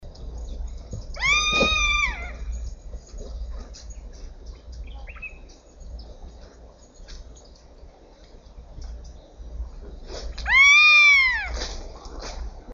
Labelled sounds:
Long-crested Eagle (Lophaetus occipitalis)
- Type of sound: call
- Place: South Luangwa National Park Home, Zambia
- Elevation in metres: 510
- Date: 2003-07-01 10:00
- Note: Bird calling while perched in tall tree at bottom of garden